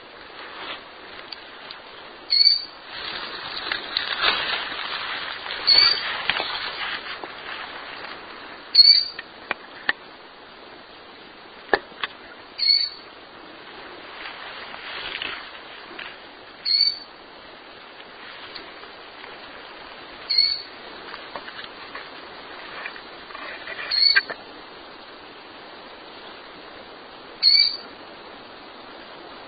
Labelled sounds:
Urrao Antpitta (Grallaria urraoensis)
- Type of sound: Call